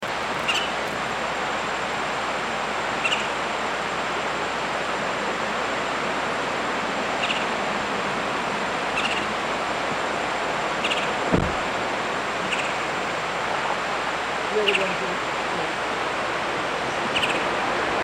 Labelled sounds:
Black-cheeked Woodpecker (Melanerpes pucherani)
- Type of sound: call
- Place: Las Heliconias Lodge, Volcan Tenorio, Alajuela, Costa Rica
- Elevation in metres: 550
- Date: 2019-07-17 07:00